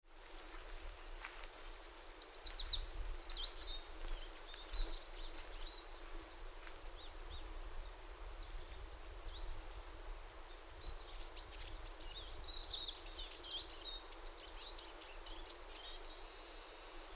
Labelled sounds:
Eurasian Treecreeper (Certhia familiaris)
- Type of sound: song
- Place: Gmina Lipowiec Kościelny, mławski, mazowieckie, Poland
- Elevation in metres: 170
- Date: 2017-03-10 08:00